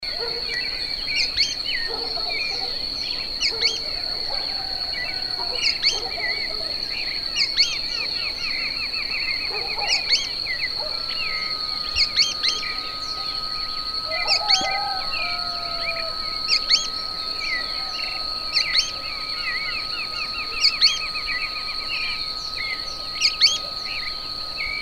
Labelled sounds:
Sooty-fronted Spinetail (Synallaxis frontalis)
- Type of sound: song
- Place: Salta: Vaqueros 1355 m, Argentina
- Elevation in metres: 1355
- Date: 2019-11-26 06:08